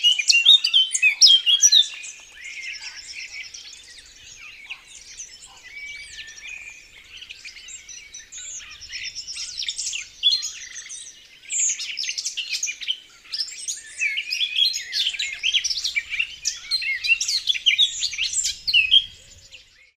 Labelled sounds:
Eurasian Blackcap (Sylvia atricapilla)
- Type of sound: song